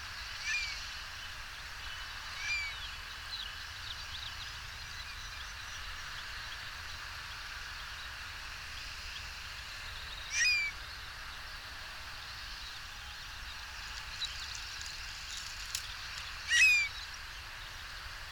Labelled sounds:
Eurasian Stone-curlew (Burhinus oedicnemus)